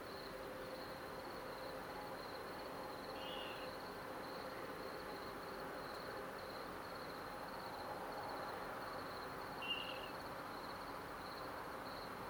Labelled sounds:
Water Rail (Rallus aquaticus)
- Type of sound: nocturnal flight call
- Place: Saint-Rambert-d'Albon, Drôme, Auvergne-Rhône-Alpes, France
- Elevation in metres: 160
- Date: 2020-05-02 02:30